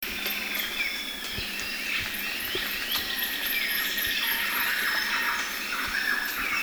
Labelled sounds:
Bluish-slate Antshrike (Thamnomanes schistogynus)
- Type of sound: song
- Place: Purus River, Boca do Acre, State of Amazonas, Brazil
- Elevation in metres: 150
- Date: 2017-06-23 07:00
- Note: FCF02200 - Fonoteca Casa da Floresta